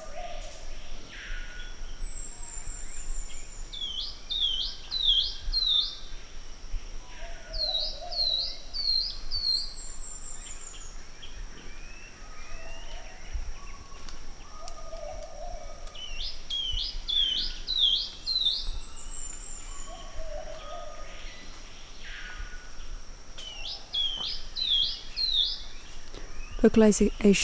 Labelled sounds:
Long-winged Antwren (Myrmotherula longipennis)
- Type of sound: song